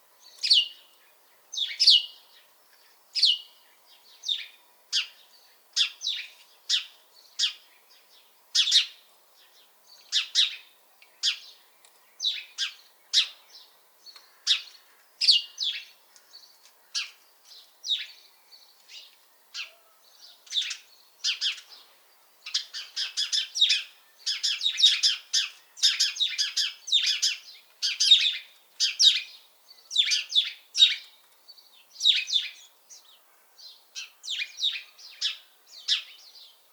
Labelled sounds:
House Sparrow (Passer domesticus)
- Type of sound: song